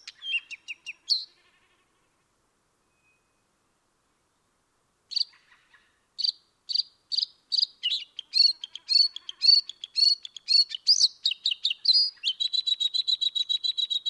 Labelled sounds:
Bluethroat (Luscinia svecica)
- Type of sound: song